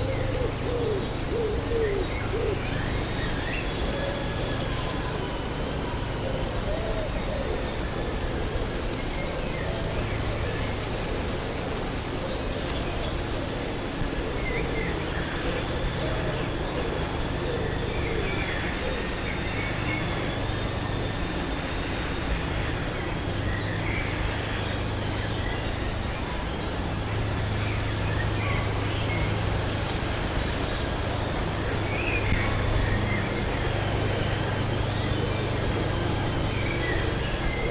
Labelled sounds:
Common Firecrest (Regulus ignicapilla)